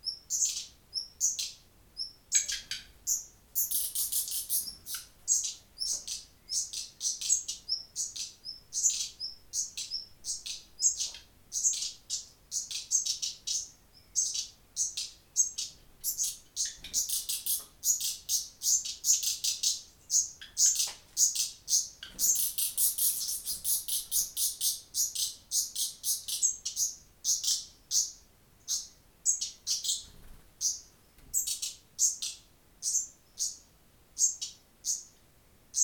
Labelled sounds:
Black Redstart (Phoenicurus ochruros)